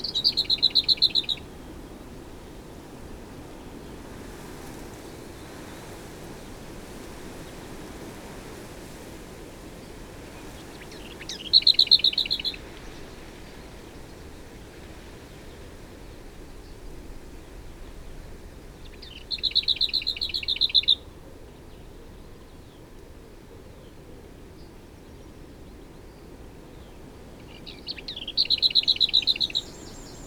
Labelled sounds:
Lesser Whitethroat (Curruca curruca)
- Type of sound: song